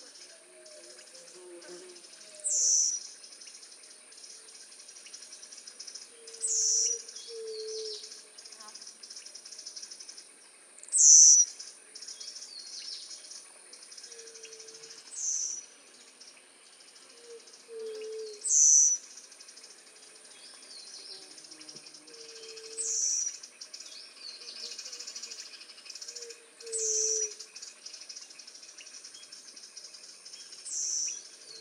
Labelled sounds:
Blue-black Grassquit (Volatinia jacarina)
- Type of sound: song